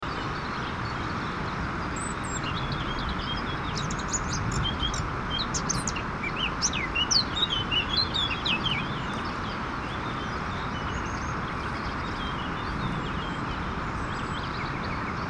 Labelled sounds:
Eurasian Blackcap (Sylvia atricapilla)
- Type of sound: song
- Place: Beauzac, Haute-Loire, Auvergne-Rhône-Alpes, France
- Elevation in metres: 480
- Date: 2017-05-07 10:30
- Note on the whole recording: Fauvette cachée dans un fourré en bord de Loire